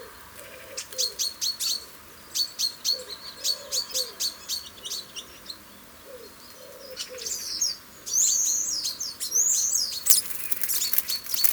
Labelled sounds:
Common Chaffinch (Fringilla coelebs)